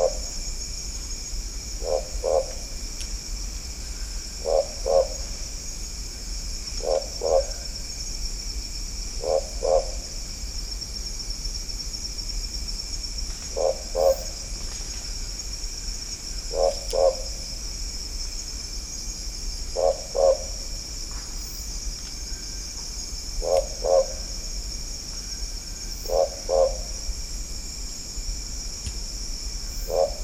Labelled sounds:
Australian Boobook (Ninox boobook)
- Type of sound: song